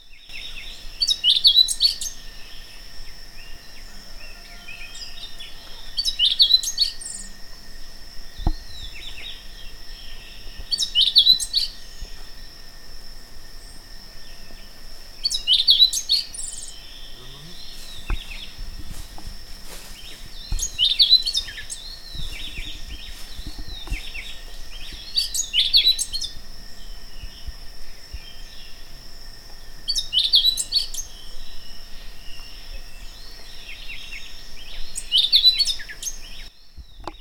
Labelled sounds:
Orange-billed Nightingale-Thrush (Catharus aurantiirostris)
- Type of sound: song
- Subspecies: sierrae
- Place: San Lorenzo ridge, Sierra Nevada de Santa Marta, Santa Marta, Magdalena, Colombia
- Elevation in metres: 1500
- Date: 2022-03-08 10:37